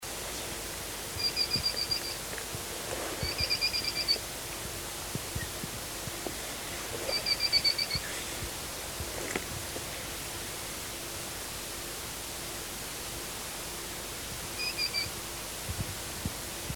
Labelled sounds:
Paramillo Tapaculo (Scytalopus canus)
- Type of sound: call
- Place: Antioquia: Páramo de Frontino camp 1, Colombia
- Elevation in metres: 3500
- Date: 2004-08-06 17:30
- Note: Tape ref. B 233-236